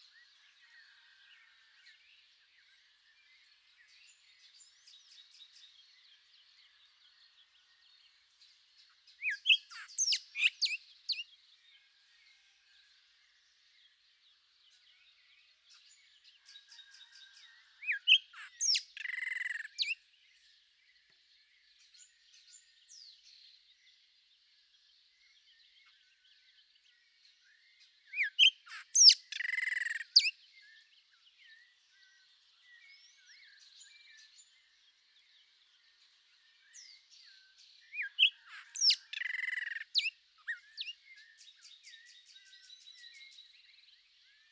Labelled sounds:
Blue Mockingbird (Melanotis caerulescens)